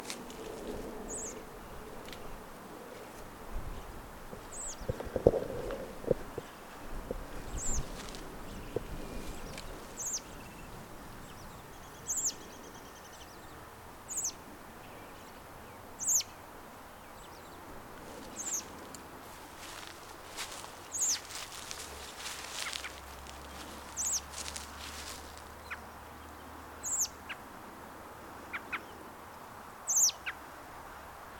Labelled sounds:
American Robin (Turdus migratorius)
- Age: adult
- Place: eBird hotspot: Boise Bend Natural Area, Colorado, United States
- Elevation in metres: 1500
- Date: 2023-04-10 10:30
- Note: Recorded with my ZOOM H5 Handy Recorder and High Pass Filter applied with Audacity The bird is sitting 1meter away and I think it is another bird as the American Robin don't open the bill. But when I see the bird through the camera I see that the bird open the bill 1mm only